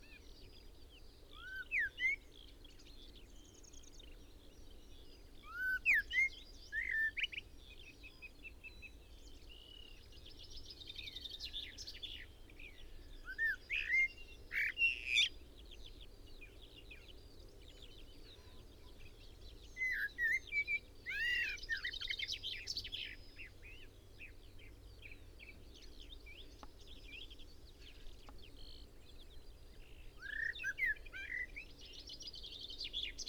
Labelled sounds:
Common Blackbird (Turdus merula)
- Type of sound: song
- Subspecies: merula
- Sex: male
- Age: adult
- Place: Ryedale District (near Helperthorpe), North Yorkshire, England, United Kingdom
- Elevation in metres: 80
- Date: 2021-05-25 05:36